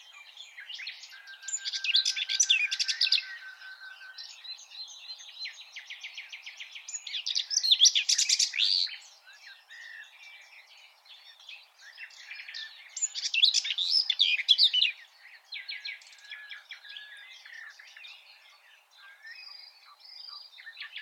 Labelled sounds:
Common Whitethroat (Curruca communis)
- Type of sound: song